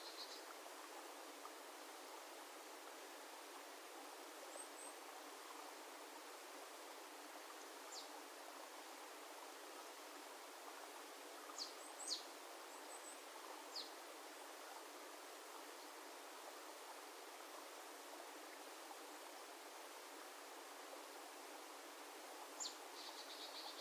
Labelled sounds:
Marsh Tit (Poecile palustris)
- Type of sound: call